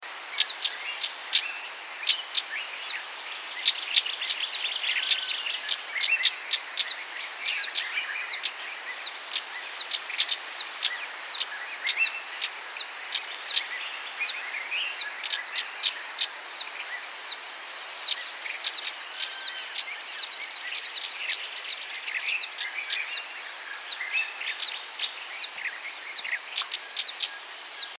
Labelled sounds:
African Stonechat (Saxicola torquatus)
- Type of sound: call
- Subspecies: promiscuus
- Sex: female, male
- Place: Malawi - Luwawa Forest Lodge area, Mzimba, Northern Region, Malawi
- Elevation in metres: 1600
- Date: 2015-11-29 06:08